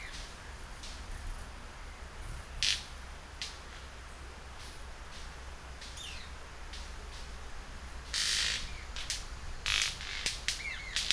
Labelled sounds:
Golden-collared Manakin (Manacus vitellinus)